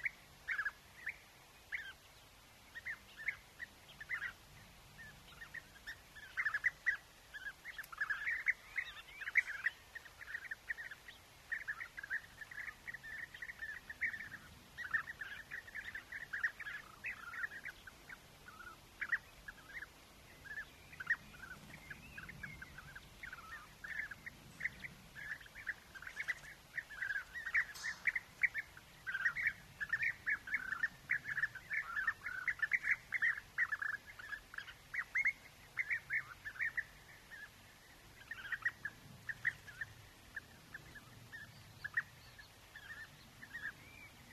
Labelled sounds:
European Bee-eater (Merops apiaster)